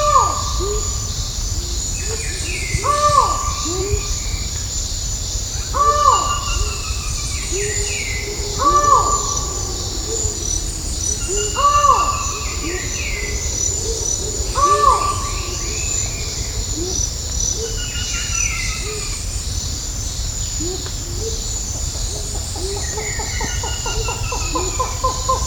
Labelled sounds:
Collared Forest Falcon (Micrastur semitorquatus)
- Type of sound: dawn song